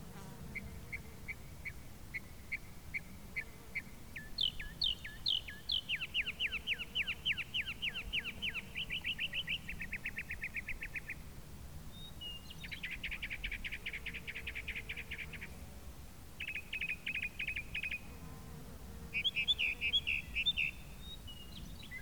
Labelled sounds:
Northern Mockingbird (Mimus polyglottos)
- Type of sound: song